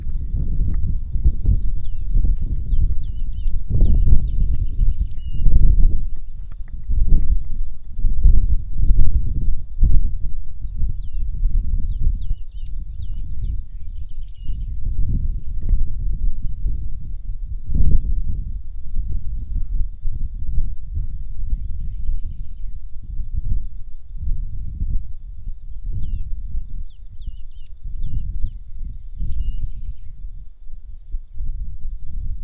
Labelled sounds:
Blue-grey Tanager (Thraupis episcopus)
- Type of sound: song
- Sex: male
- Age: adult
- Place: Canaã dos Carajás, State of Pará, Brazil
- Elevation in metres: 700
- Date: 2023-09-21 16:00